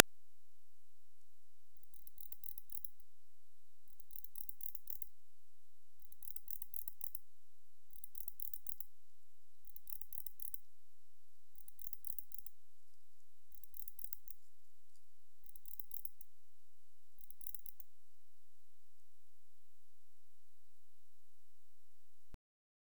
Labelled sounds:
Balkan Saw Bush-cricket (Barbitistes yersini)
- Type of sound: calling song
- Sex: male
- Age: adult
- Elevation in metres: 1350
- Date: 2017-06-28 19:09
- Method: studio recording
- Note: original filename: Barbitistesyersini2017_10 M00076.WAV, in Droso-Röhrchen